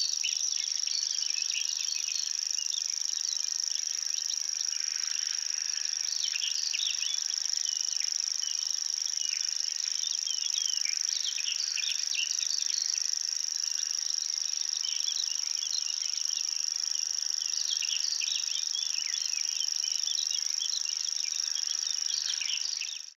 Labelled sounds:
Common Grasshopper Warbler (Locustella naevia)
- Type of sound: song